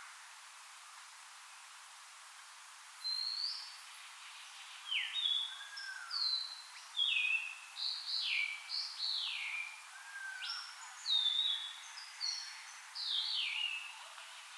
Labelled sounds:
Spot-throat (Modulatrix stictigula)
- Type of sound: song